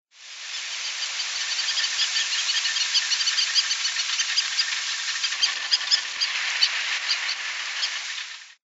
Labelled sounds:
Antarctic Tern (Sterna vittata)
- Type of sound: song
- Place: Fortuna, South Georgia, United Kingdom
- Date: 2000-11-30